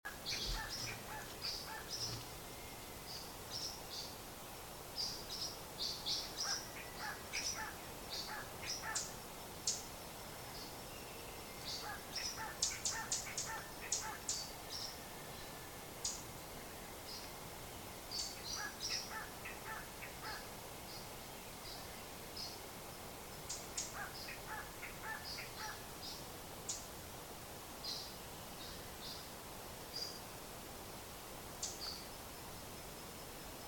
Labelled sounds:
Spectacled Parrotlet (Forpus conspicillatus)
- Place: Vereda Los Bohíos, Hacienda Tintiná, Cuenca río Tapias, Guadual y borde de cañada, Colombia
- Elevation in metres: 830
- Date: 2002-03-05